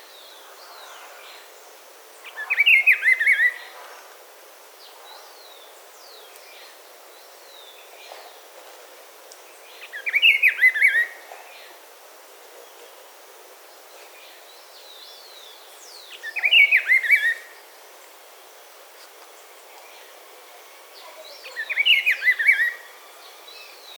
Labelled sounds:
Black-billed Peppershrike (Cyclarhis nigrirostris)
- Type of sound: song